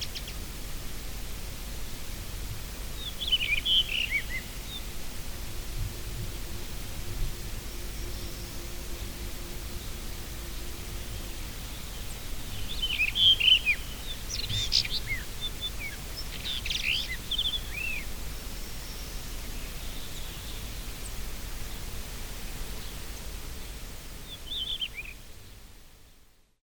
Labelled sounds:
Blue Rock Thrush (Monticola solitarius)
- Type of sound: song